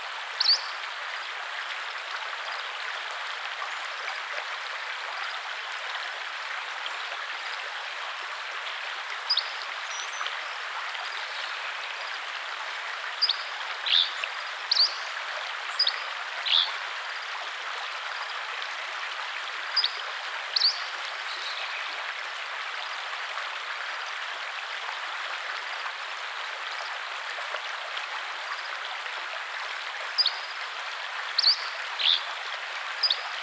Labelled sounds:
American Dusky Flycatcher (Empidonax oberholseri)
- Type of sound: song